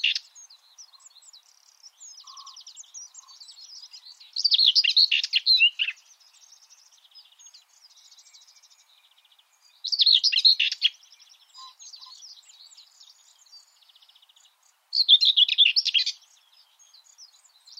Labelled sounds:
Common Whitethroat (Curruca communis)
- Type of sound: song